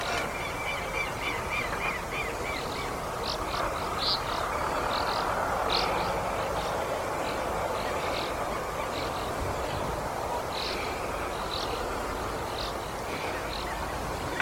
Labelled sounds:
Chilean Swallow (Tachycineta leucopyga)
- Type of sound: call, song
- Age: adult
- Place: Rio do Oeste, Santa Catarina, Brazil
- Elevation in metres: 340
- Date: 2020-07-25 12:30